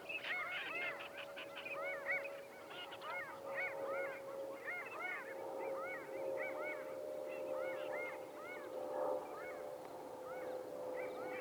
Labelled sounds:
White-backed Stilt (Himantopus melanurus)
- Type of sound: call